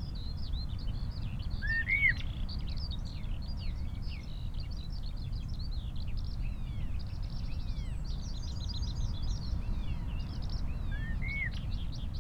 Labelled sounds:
Common Blackbird (Turdus merula)
- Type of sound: song